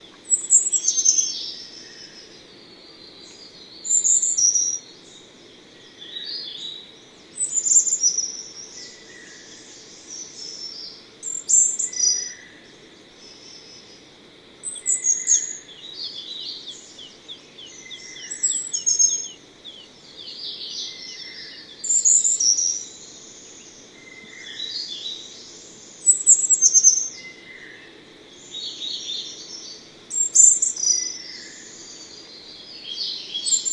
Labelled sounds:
Snowy-browed Flycatcher (Ficedula hyperythra)
- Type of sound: song
- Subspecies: hyperythra
- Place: Eaglenest Wildlife Sanctuary, Arunachal Pradesh, India
- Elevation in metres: 2400
- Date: 2009-05-30 07:00